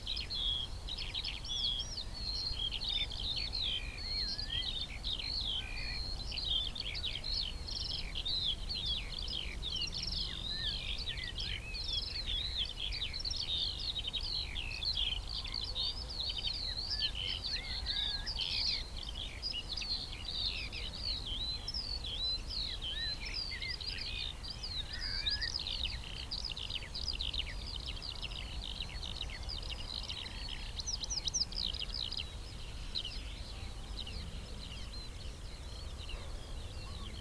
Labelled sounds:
Eurasian Skylark (Alauda arvensis)
- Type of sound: song